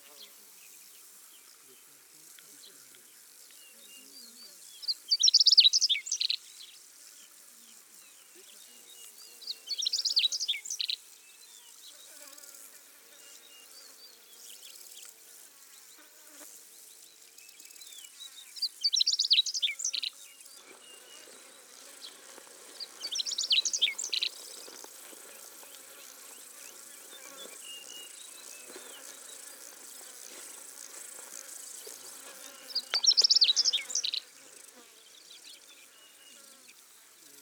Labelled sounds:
Chestnut-eared Bunting (Emberiza fucata)
- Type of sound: song